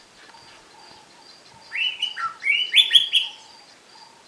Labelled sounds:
Bokmakierie (Telophorus zeylonus)
- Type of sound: song
- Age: juvenile
- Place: Breede River DC, Cape Winelands, Western Cape, South Africa
- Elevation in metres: 440
- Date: 2015-10-31 15:33
- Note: Juvenile practising. This songlet is so comical that I'm not sure which song phrase he was aiming for. He missed 'em all :-D I apologise for the mono recording - used the wrong camera :-(